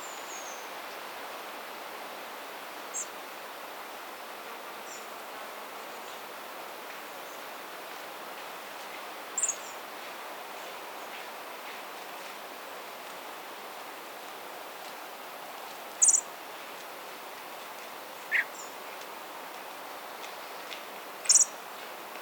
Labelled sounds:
Common Blackbird (Turdus merula)
- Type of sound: call